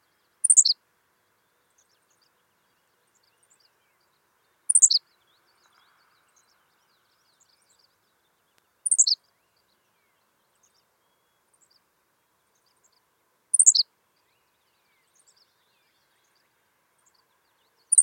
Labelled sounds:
Henslow's Sparrow (Centronyx henslowii)
- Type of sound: song